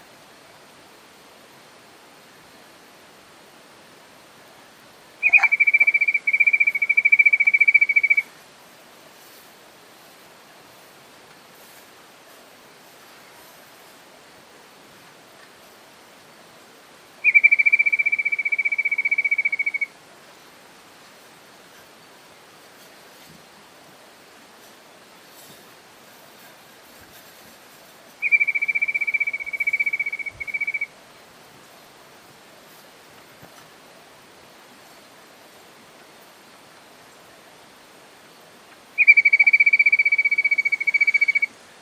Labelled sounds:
Spotted Nothura (Nothura maculosa)
- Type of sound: song